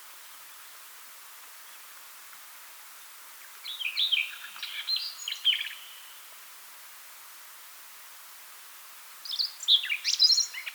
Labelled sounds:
Siberian Rubythroat (Calliope calliope)
- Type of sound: song